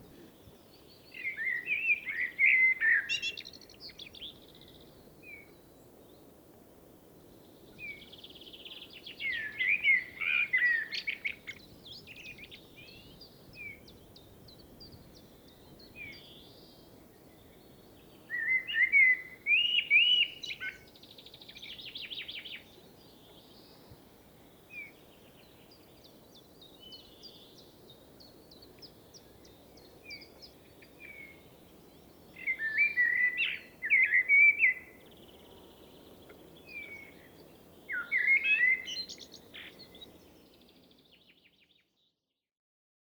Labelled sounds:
Common Blackbird (Turdus merula)
- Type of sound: song